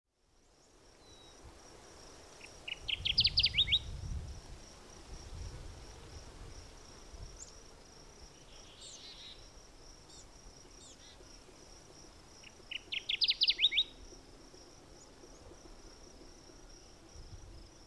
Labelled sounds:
Kirtland's Warbler (Setophaga kirtlandii)
- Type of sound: song
- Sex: male
- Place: Michigan (near Grayling), Kalkaska County, Michigan, United States
- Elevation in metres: 380
- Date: 2017-06-08 09:00
- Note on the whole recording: Singing male near the road in 10 ft. jack pine habitat